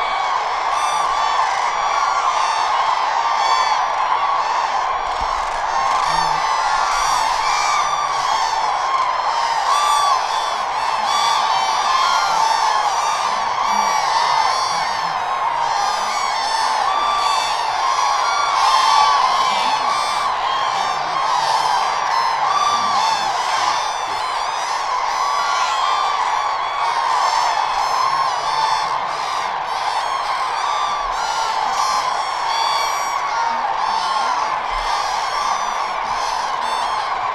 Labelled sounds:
Common Crane (Grus grus)
- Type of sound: Group